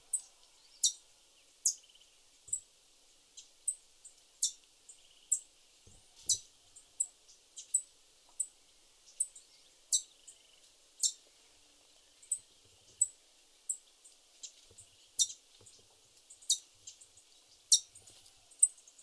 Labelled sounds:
Prevost's Ground Sparrow (Melozone biarcuata)
- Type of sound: call